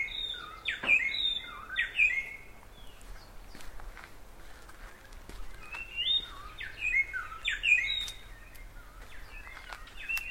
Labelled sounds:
White-browed Robin-Chat (Cossypha heuglini)
- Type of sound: song